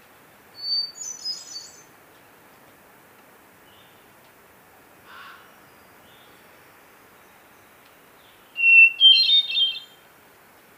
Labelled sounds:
Hermit Thrush (Catharus guttatus)
- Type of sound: song